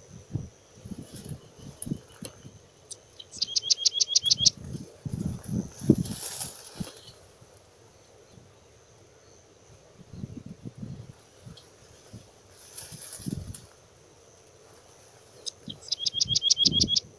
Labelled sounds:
Grass Wren (Cistothorus platensis)
- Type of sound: song